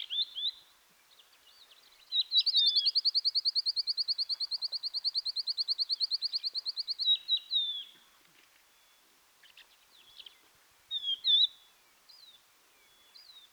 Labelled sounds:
Crested Lark (Galerida cristata)
- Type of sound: song